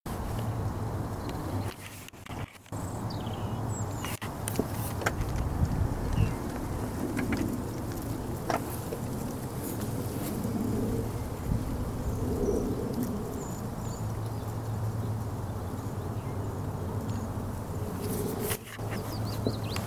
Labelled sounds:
Eurasian Bullfinch (Pyrrhula pyrrhula)
- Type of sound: song
- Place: Leusden, Leusden, Utrecht, Netherlands
- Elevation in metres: 10
- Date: 2019-04-07 17:05
- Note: most likely, call at 4th, 6th, 11th sec, songs before and after calls probbably of another bird